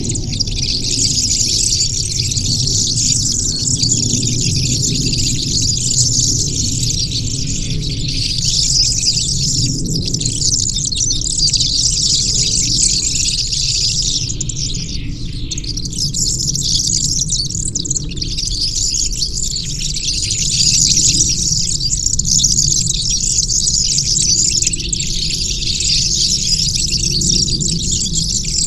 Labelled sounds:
Corn Bunting (Emberiza calandra)